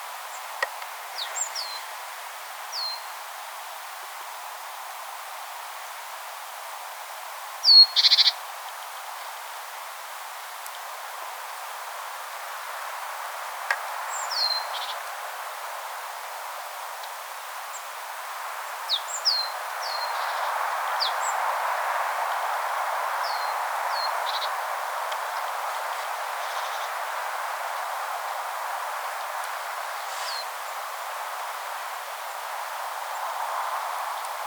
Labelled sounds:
Great Tit (Parus major)
- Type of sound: call
- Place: Baikal Ringing Station, Tankhoy, Irkutsk, Russian Federation
- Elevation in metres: 440
- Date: 2018-05-22 14:40